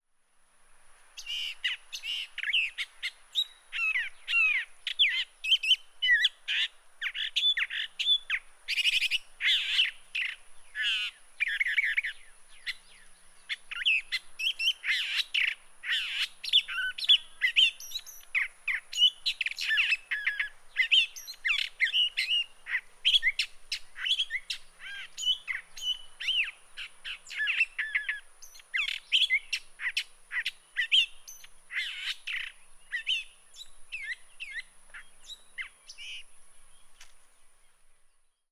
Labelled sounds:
Long-billed Thrasher (Toxostoma longirostre)
- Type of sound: song
- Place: Welder Wildlife Refuge, San Patricio County, Texas, United States
- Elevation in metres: 12
- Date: 2008-05-29 10:22